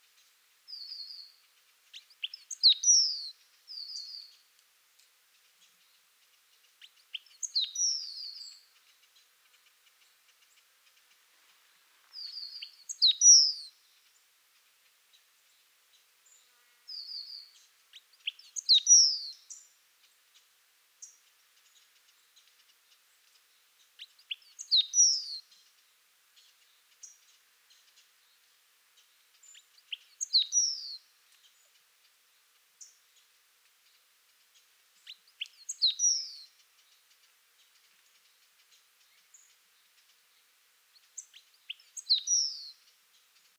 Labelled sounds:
West Mexican Euphonia (Euphonia godmani)